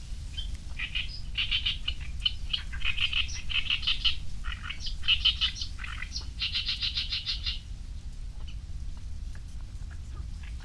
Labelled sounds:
Oriental Reed Warbler (Acrocephalus orientalis)
- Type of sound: song
- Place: Beijing, Beijing Shi, China
- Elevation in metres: 480
- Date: 2017-05-12 09:30